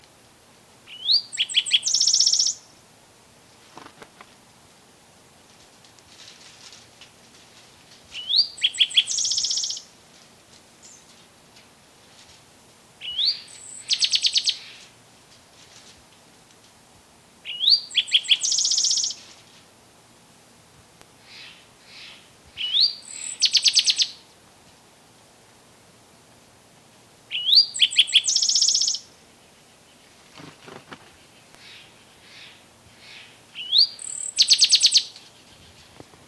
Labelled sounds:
Collared Towhee (Pipilo ocai)
- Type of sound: song
- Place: Cerro San Felipe (La Cumbre), Oaxaca, Mexico
- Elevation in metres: 2600
- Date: 2001-03-21 08:30
- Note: ID certainty 100%. (Archiv. tape 125 side A track 42 seq. B)